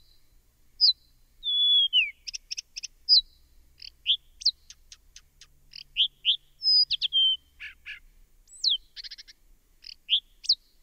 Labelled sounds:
Blyth's Reed Warbler (Acrocephalus dumetorum)
- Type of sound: song